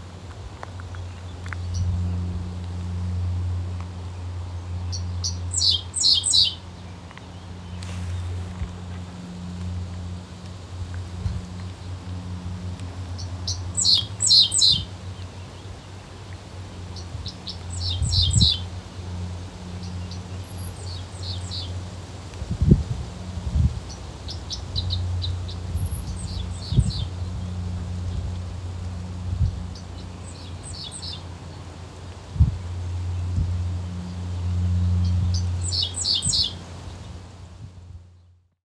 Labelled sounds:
Dickcissel (Spiza americana)